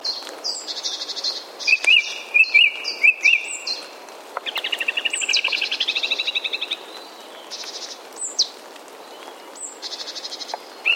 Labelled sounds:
Song Thrush (Turdus philomelos)
- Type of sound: song
- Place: Augsburg, Siebentischwald, (NoBa), Germany
- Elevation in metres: 500
- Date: 2014-05-15 08:00
- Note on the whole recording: in mixed forest - at a rainy day -- background: Poecile palustris, alarm call & Great Tit, scolding (about me)